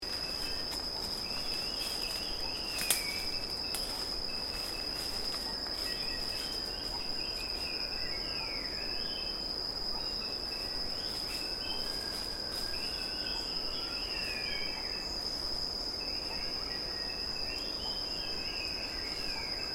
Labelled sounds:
Honeyguide Greenbul (Baeopogon indicator)
- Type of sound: song
- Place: Mbam et Djerem National Park, WCS research station for Chimpanzee studies, main camp, Cameroon
- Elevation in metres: 750
- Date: 2019-03-04 07:00
- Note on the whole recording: I heard two males on forest interior, singing for me, from canopy in seasonal evergreen rain forest (lowland forest). Recording distance was probably 35 meters. Sunny day. Its seems as a range expansion, but the species was previously reported as abundant on lowland and gallery forest on the park by Bobo et al 2006. Malimbus. Vol 28. Pp: 90-106. Consequently, my recordings provide support to its presence in the transition between forest and Savanna in this sector of Cameroon